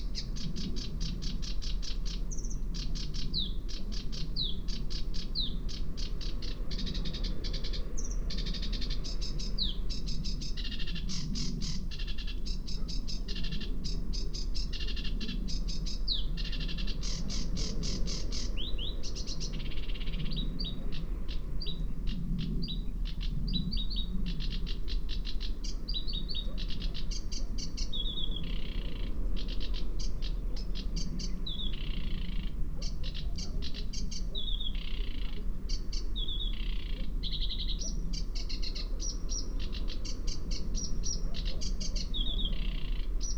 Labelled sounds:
Sedge Warbler (Acrocephalus schoenobaenus)
- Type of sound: song